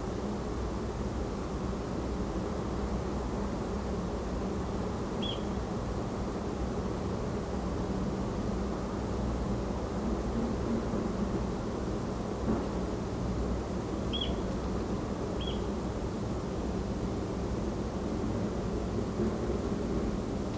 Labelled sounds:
Eurasian Oystercatcher (Haematopus ostralegus)